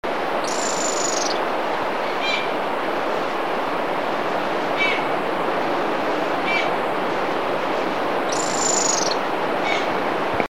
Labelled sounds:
Spotted Barbtail (Premnoplex brunnescens)
- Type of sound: call, song
- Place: P. N. R. R. Ucumari, Risaralda, Colombia
- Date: 1997-10-07 00:00